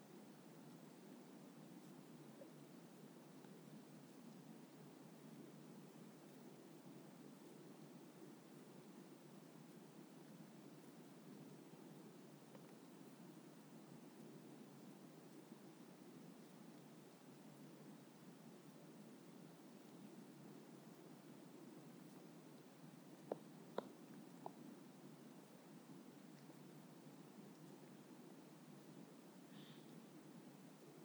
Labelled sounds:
Eurasian Jay (Garrulus glandarius)
- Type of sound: call